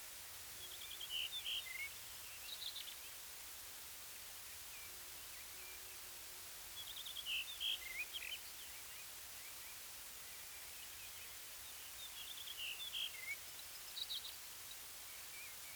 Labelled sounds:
Common Rock Thrush (Monticola saxatilis)
- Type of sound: song